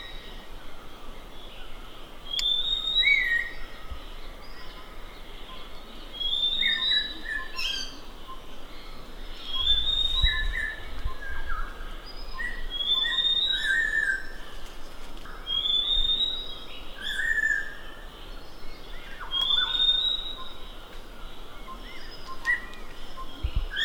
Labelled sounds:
Grey-sided Laughingthrush (Pterorhinus caerulatus)